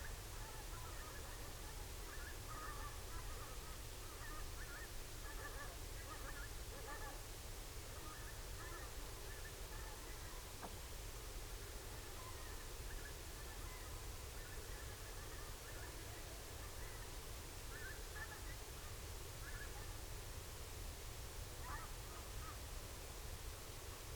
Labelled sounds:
Pink-footed Goose (Anser brachyrhynchus)
- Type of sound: nocturnal flight call